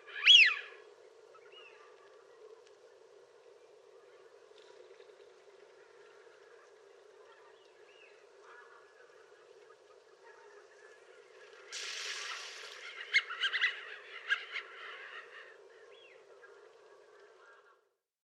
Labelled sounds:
Eurasian Wigeon (Mareca penelope)